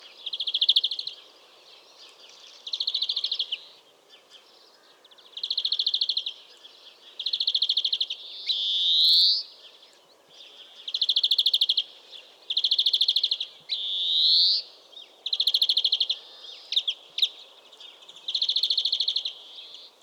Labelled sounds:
European Greenfinch (Chloris chloris)
- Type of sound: song
- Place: La Chaux-du-Dombief, Jura, Bourgogne-Franche-Comté, France
- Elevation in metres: 1000
- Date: 2021-04-17 07:30